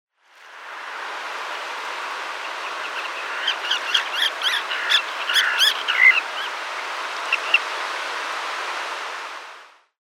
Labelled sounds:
Surfbird (Calidris virgata)
- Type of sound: call
- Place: north jetty, Mission Beach, San Diego County, California, United States
- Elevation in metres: 0
- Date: 2013-04-01 08:23
- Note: on jetty by ocean